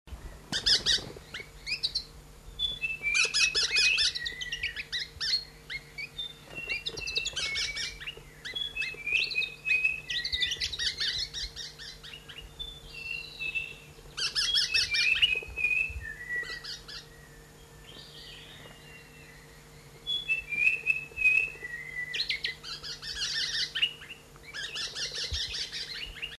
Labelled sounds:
White-winged Robin (Peneothello sigillata)
- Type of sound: call
- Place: Lake Habbema trek, Snow Mountains, Papua, Indonesia
- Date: 2002-06-18 09:00